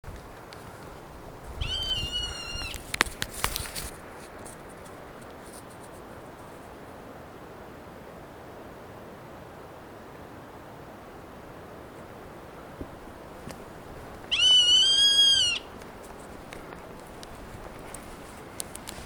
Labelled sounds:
White-throated Hawk (Buteo albigula)
- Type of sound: alarm call
- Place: El Chaltén, Lago Argentino Department, Santa Cruz Province, Argentina
- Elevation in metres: 600
- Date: 2013-01-24 16:30